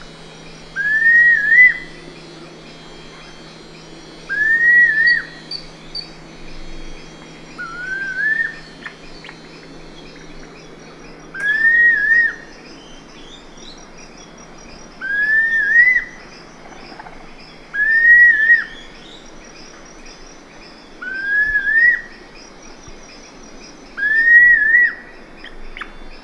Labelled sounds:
Rufous-tailed Flatbill (Ramphotrigon ruficauda)
- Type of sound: canto